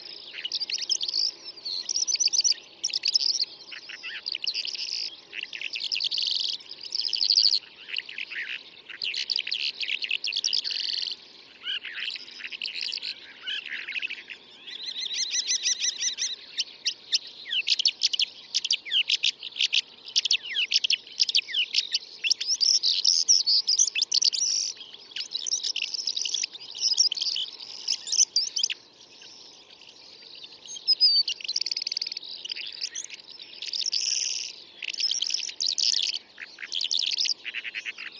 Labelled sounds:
Calandra Lark (Melanocorypha calandra)